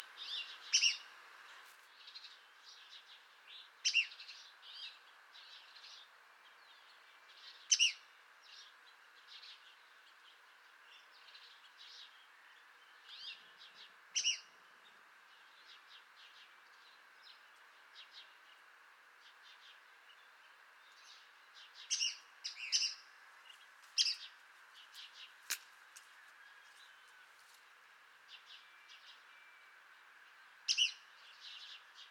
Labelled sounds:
Cassin's Kingbird (Tyrannus vociferans)
- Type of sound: call
- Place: Iztapalapa (near Ciudad de México), Ciudad de México, Mexico
- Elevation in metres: 2200
- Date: 2021-11-18 08:30
- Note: wildronics mono amplified TAscam DR05